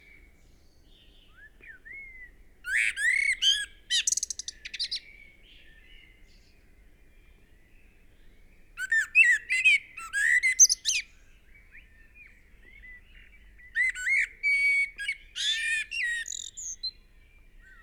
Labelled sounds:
Common Blackbird (Turdus merula)
- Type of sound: song
- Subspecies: merula
- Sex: male
- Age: adult
- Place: Ryedale District, (near Helperthorpe), North Yorkshire, England, United Kingdom
- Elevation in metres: 80
- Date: 2020-04-08 06:23